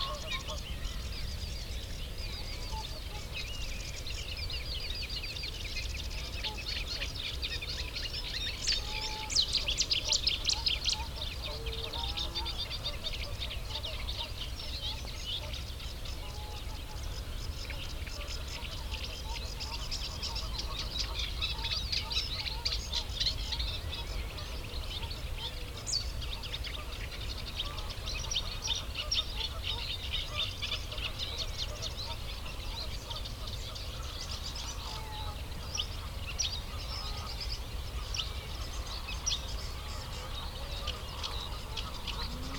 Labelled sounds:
Eurasian Reed Warbler (Acrocephalus scirpaceus)
- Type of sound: song